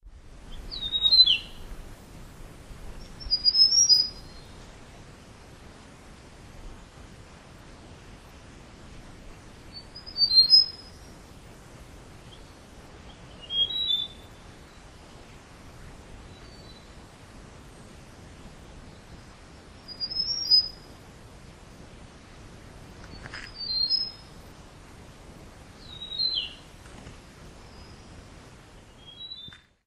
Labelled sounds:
Mountain Tailorbird (Phyllergates cucullatus)
- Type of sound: song
- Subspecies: stentor
- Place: Gunung Rorekautimbu, Central Sulawesi, Indonesia
- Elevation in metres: 1700
- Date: 2012-06-29 16:00